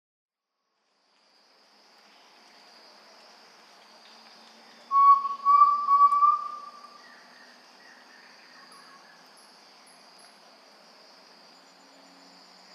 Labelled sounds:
Undulated Tinamou (Crypturellus undulatus)
- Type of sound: song
- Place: Rio Branco, Acre, Brazil
- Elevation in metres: 200
- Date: 2013-07-11 10:30